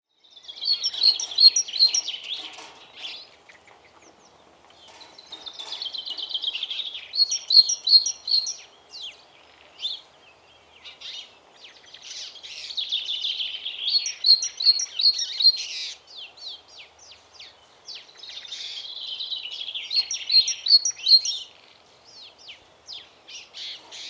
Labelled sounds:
Great Tit (Parus major)
- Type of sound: song
- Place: Cordes-sur-Ciel, Tarn, Occitanie, France
- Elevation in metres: 280
- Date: 2022-04-08 13:00
- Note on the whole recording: High-pass filtered. fr2 + pro mini parabolic + pluggy em272